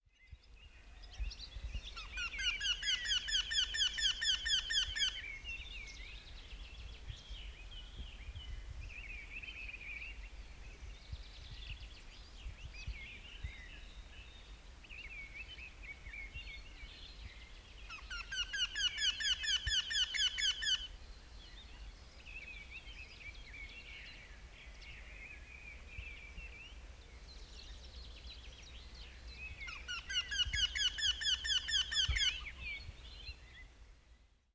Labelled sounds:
Eurasian Wryneck (Jynx torquilla)
- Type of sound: song
- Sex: male
- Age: adult
- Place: Gmina Gołdap (near Czarnowo Wielkie), gołdapski, warmińsko-mazurskie, Poland
- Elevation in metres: 190
- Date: 2021-05-01 08:00
- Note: Backyard orchard, forest edge